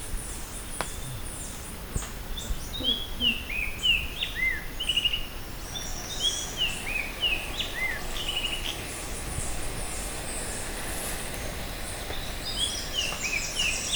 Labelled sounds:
Black-thighed Grosbeak (Pheucticus tibialis)
- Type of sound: song